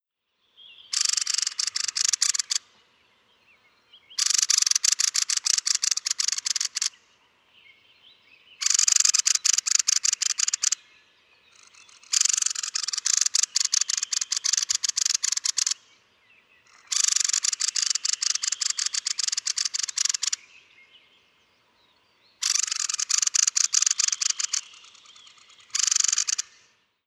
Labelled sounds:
Mistle Thrush (Turdus viscivorus)
- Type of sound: alarm call
- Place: Obbola, Umeå, Västerbottens län, Sweden
- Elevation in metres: 10
- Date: 2021-06-21 22:30